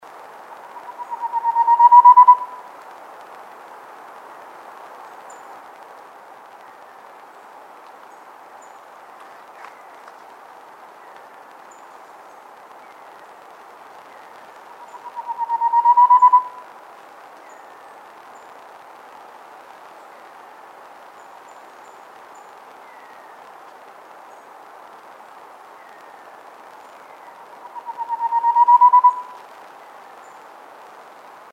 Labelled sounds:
Grey-naped Antpitta (Grallaria griseonucha)
- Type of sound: song
- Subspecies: griseonucha
- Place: Pico Humboldt Trail, Parque Nacional Sierra Nevada, Mérida, Venezuela
- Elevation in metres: 2750
- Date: 2006-08-14 10:20
- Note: Response to playback. They were vocalizing very infrequently here during our visit